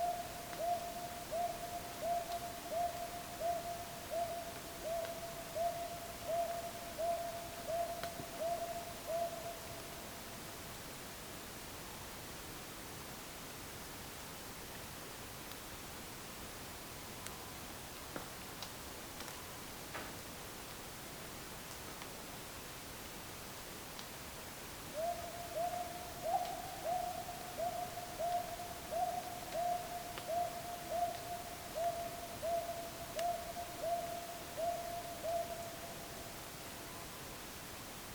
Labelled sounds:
Northern Boobook (Ninox japonica)
- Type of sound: song